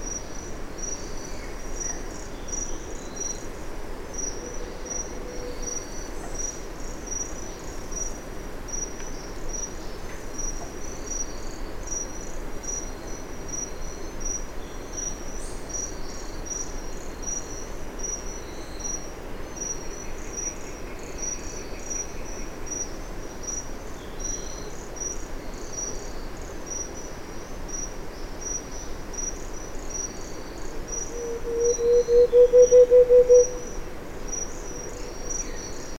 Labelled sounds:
Variegated Antpitta (Grallaria varia)
- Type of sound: song